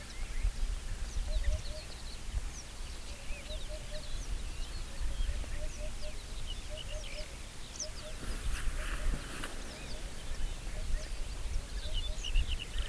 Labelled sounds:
Eurasian Hoopoe (Upupa epops)
- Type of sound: song